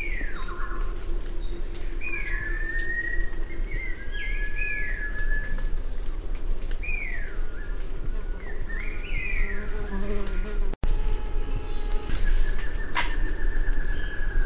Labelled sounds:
Peruvian Recurvebill (Syndactyla ucayalae)
- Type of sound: call